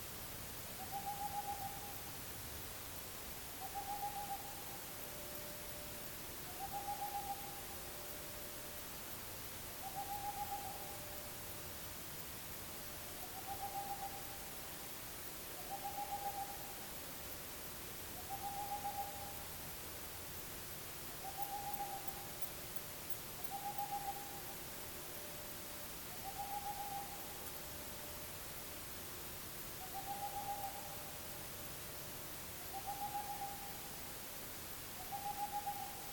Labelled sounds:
Boreal Owl (Aegolius funereus)
- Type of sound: song